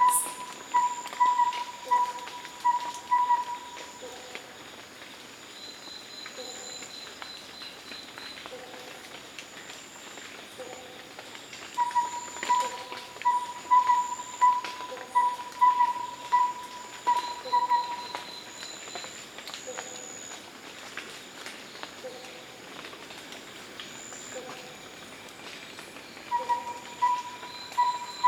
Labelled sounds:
Collared Owlet (Taenioptynx brodiei)
- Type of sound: song